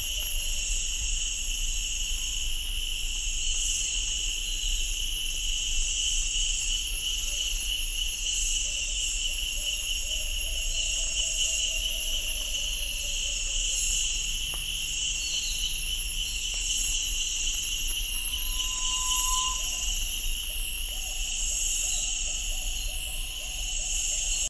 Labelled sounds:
Palau Bush Warbler (Horornis annae)
- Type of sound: song